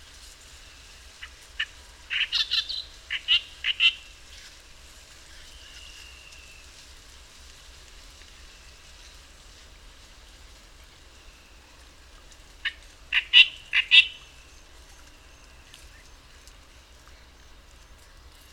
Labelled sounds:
Clamorous Reed Warbler (Acrocephalus stentoreus)
- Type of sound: song